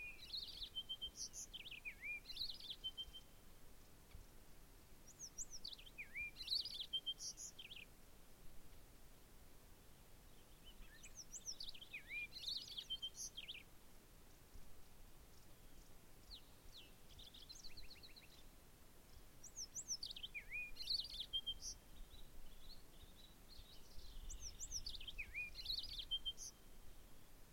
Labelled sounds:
White-throated Canary (Crithagra albogularis)
- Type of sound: song
- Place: Augrabies Falls National Park, Northern Cape, South Africa
- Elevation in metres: 550
- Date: 2014-08-23 07:00